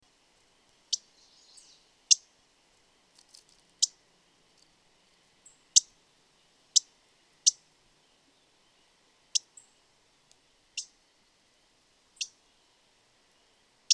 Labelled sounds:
Mourning Warbler (Geothlypis philadelphia)
- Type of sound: call
- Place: Cramer Road, Lake Co., Minnesota, United States
- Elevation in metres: 420
- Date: 2012-06-05 19:50
- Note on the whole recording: response to playback; agitated calls from a male bird low in an alder swale